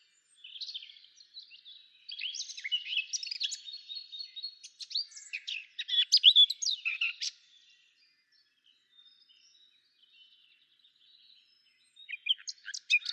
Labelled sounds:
Eurasian Blackcap (Sylvia atricapilla)
- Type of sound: song